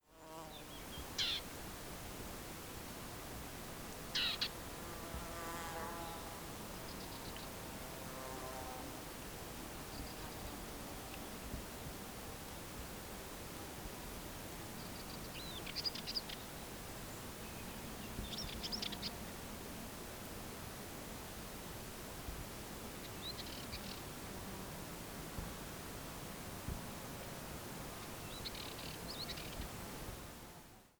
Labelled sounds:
Dartford Warbler (Curruca undata)
- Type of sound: call, song
- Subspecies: toni
- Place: Djebel Statir, Ouergech, Ghardimaou, Gouvernorat de Jendouba, Tunisia
- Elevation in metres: 1100
- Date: 2015-11-13 10:45